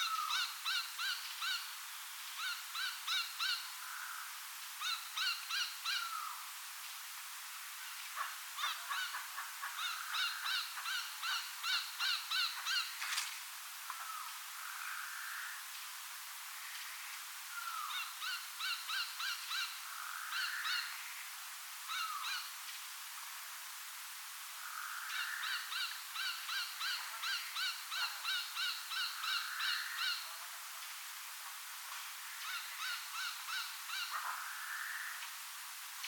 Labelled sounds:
Shelley's Greenbul (Arizelocichla masukuensis)
- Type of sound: call